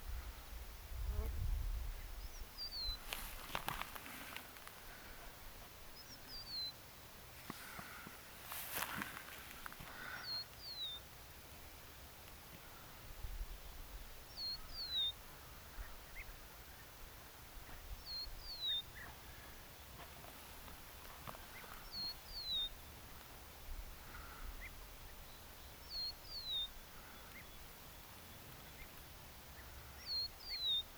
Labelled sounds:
Rufous-naped Lark (Mirafra africana)
- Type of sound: call